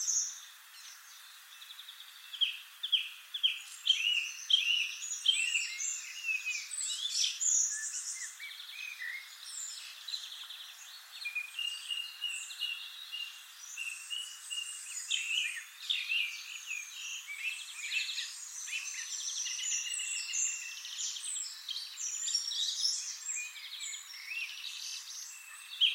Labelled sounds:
Song Thrush (Turdus philomelos)